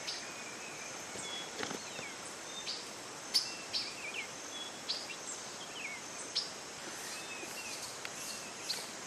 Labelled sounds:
Silver-beaked Tanager (Ramphocelus carbo)
- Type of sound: call
- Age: adult
- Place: Linha C-30, Canutama, AM, Brazil
- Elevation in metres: 90
- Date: 2023-08-06 8:29
- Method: in the hand